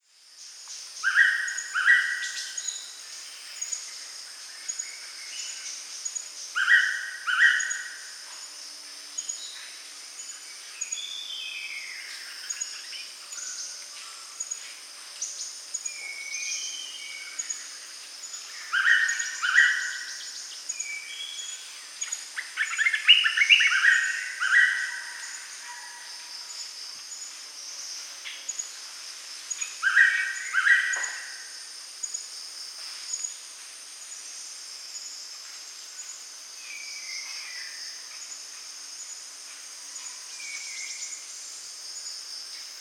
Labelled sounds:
Blue-winged Pitta (Pitta moluccensis)
- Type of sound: song
- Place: Chek Jawa, Pulau Ubin, Singapore
- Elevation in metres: 30
- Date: 2020-08-01 08:00